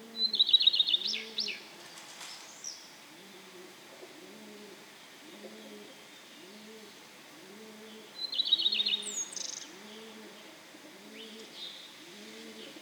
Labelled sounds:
Common Redstart (Phoenicurus phoenicurus)